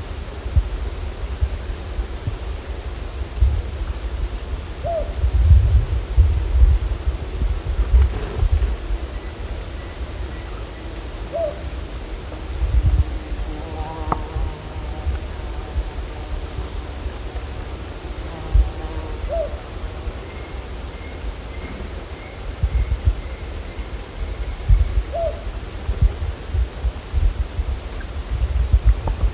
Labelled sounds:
Jocotoco Antpitta (Grallaria ridgelyi)
- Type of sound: call